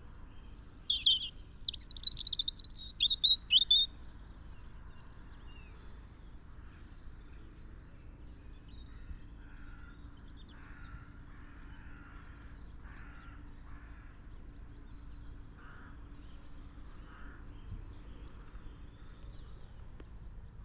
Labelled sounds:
European Robin (Erithacus rubecula)
- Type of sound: song